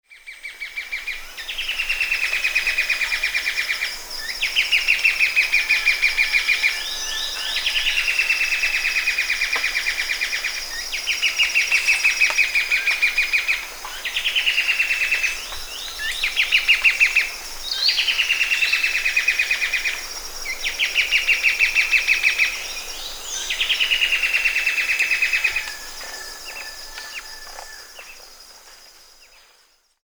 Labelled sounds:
White-flanked Antwren (Myrmotherula axillaris)
- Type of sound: canto
- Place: Tabajara - Trilha aberta - ME do Machado, Brazil
- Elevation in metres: 90
- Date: 2018-07-05 09:00